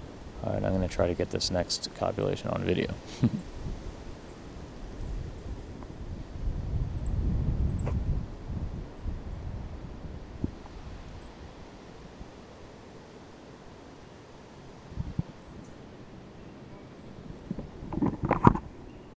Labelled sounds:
Tufted Titmouse (Baeolophus bicolor)
- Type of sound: call